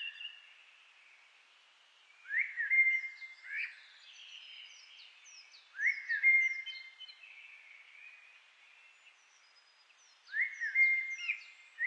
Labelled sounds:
Common Blackbird (Turdus merula)
- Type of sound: song